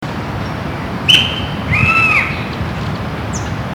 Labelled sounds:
Squirrel Cuckoo (Piaya cayana)
- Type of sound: call
- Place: Tijuca National Park - RJ, Brazil
- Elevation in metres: 600
- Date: 2005-06-18 08:20